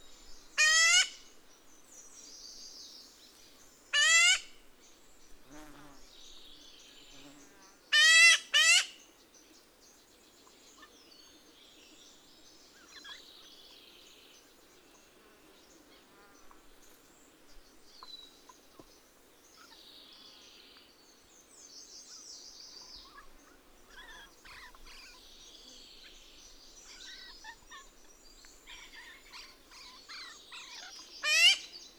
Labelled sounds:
Black-billed Magpie (Pica hudsonia)
- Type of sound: call